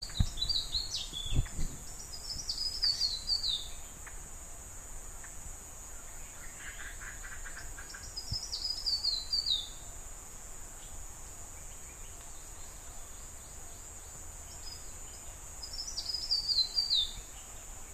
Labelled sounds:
Green Crombec (Sylvietta virens)
- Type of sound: song
- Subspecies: flaviventris
- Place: Monastère Sainte-Croix - Kindia, Guinea
- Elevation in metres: 360
- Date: 2022-04-17 08:00